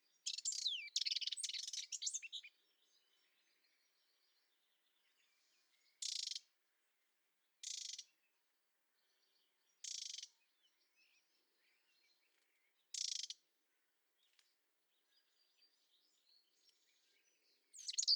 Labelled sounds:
Moltoni's Warbler (Curruca subalpina)